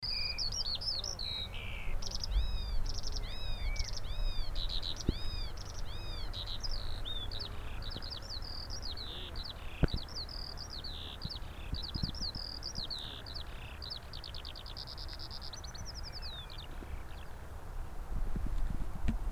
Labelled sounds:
Eurasian Skylark (Alauda arvensis)
- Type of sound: song
- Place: Lachen, March, Schwyz, Switzerland
- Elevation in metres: 420
- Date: 2016-05-04 09:30